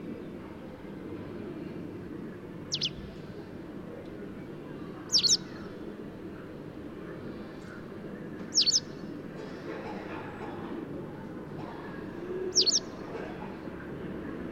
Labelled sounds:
White Wagtail (Motacilla alba)